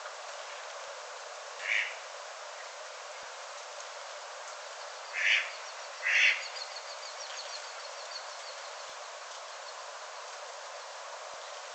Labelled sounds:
Mallard (Anas platyrhynchos)
- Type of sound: flight call, nocturnal flight call
- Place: tuin Guus, Laplacestraat Amsterdam, Netherlands
- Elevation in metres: 0
- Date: 2021-05-28 03:40